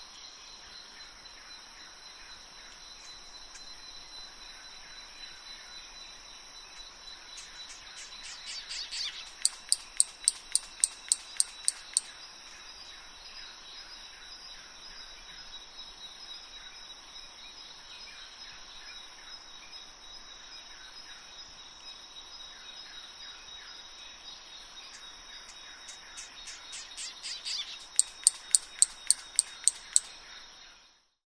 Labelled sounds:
Pink-footed Puffback (Dryoscopus angolensis)
- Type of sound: song